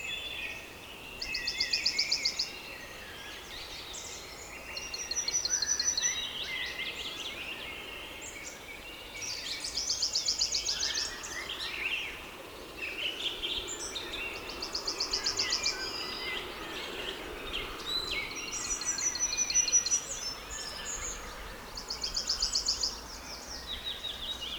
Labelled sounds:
Yellowhammer (Emberiza citrinella)
- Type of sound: song